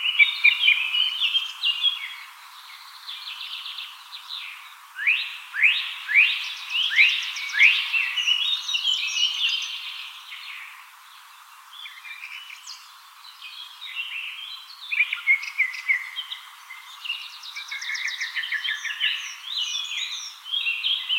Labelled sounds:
Song Thrush (Turdus philomelos)
- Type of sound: song